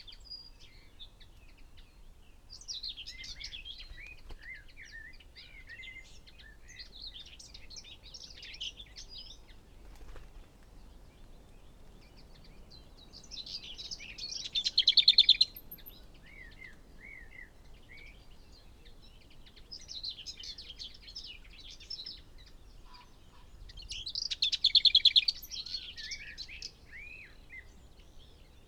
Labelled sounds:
Lesser Whitethroat (Curruca curruca)
- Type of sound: song